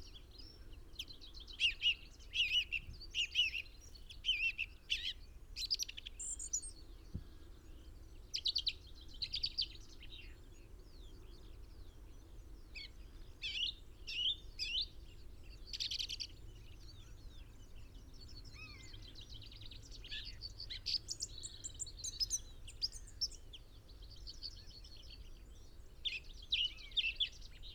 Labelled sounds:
Song Thrush (Turdus philomelos)
- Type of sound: song